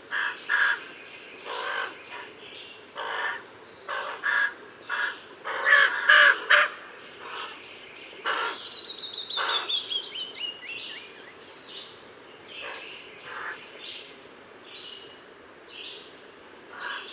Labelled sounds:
Northern Raven (Corvus corax)